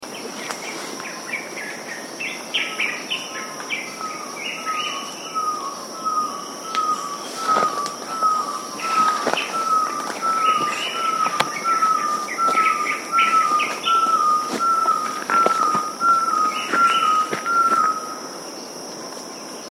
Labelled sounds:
Olive Long-tailed Cuckoo (Cercococcyx olivinus)
- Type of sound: song
- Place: Bwindi-Impenetrable National Park, Buhoma, Uganda
- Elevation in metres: 1500
- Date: 2014-01-22